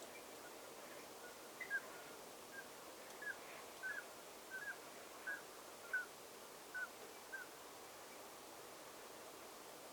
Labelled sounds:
Common Scoter (Melanitta nigra)
- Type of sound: nocturnal flight call
- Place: Tjele, Viborg Municipality, Central Denmark Region, Denmark
- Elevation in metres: 10
- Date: 2021-11-17 23:00